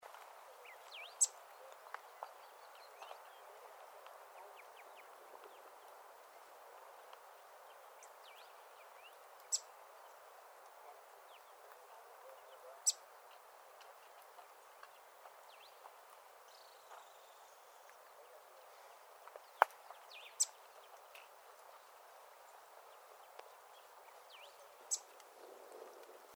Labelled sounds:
Bolivian Warbling Finch (Poospiza boliviana)
- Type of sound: call
- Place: Middle Cerro Tunari, Cochabamba dept., Bolivia
- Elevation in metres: 3360
- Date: 2010-09-18 10:10
- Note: Calls in response to playback of song. Several birds present. Within 1-2m of ground inside arid scrub